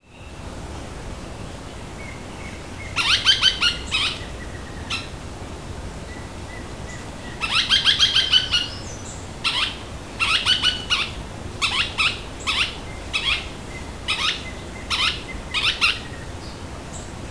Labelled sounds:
White-eyed Foliage-gleaner (Automolus leucophthalmus)
- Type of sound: song
- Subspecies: sulphurascens
- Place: Farol, Rio Claro, São Paulo, Brazil
- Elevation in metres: 550
- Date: 2019-07-19 10:00